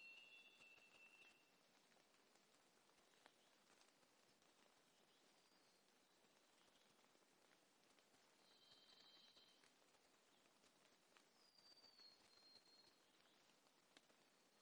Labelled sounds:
Varied Thrush (Ixoreus naevius)
- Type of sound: song